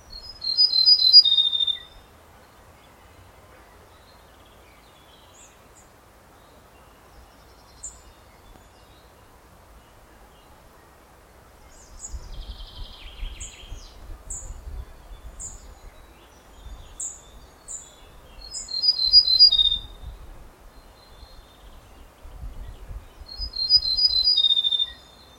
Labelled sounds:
Ortolan Bunting (Emberiza hortulana)
- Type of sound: song